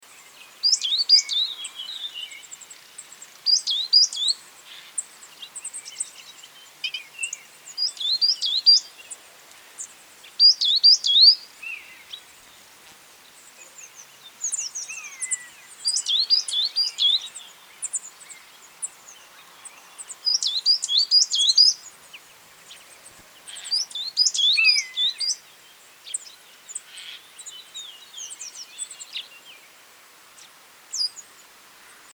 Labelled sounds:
Coal Tit (Periparus ater)
- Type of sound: song
- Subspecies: sardus
- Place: above Desolu, Sardegna, Italy
- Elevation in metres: 1200
- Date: 2018-08-04